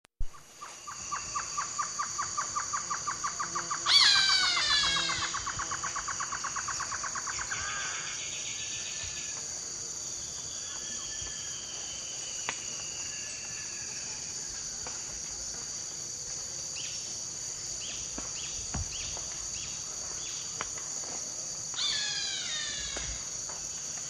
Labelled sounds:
Slender-billed Kite (Helicolestes hamatus)
- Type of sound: call
- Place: Yasuni Island, nr Explornapo Lodge. Napo River, Peru
- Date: 2006-02-15